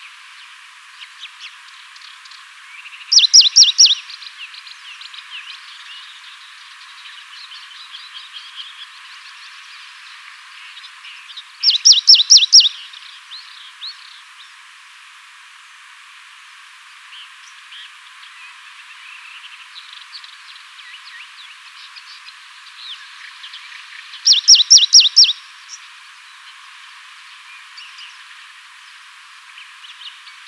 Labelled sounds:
Dusky Warbler (Phylloscopus fuscatus)
- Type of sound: song